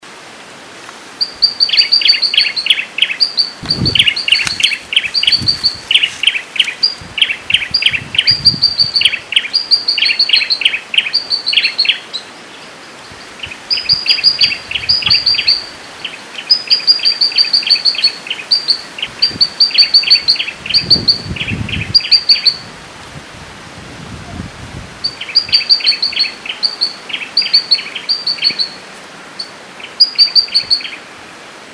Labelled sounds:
Taita Apalis (Apalis fuscigularis)
- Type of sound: call
- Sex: female, male
- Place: Taita Hills, Vuria, Kenya
- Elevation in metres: 1800
- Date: 2016-09-20 09:30
- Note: As part of an International cientific team supervised by Dr. Luca Borghesio, we studie the causes of failing breeding success of the critically endangered Taita Apalis. Only around 200 individuals are left of the species